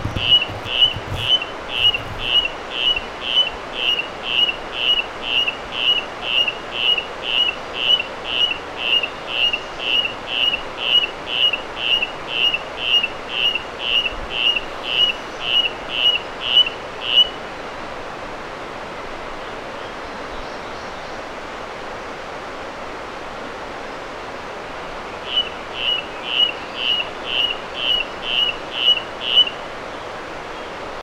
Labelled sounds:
Sichuan Bush Warbler (Locustella chengi)
- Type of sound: song